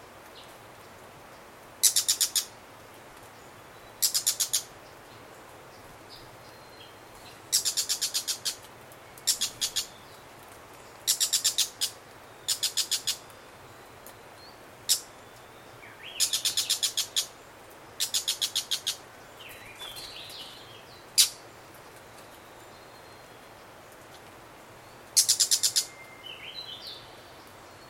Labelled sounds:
Mountain Shrike (Lanius validirostris)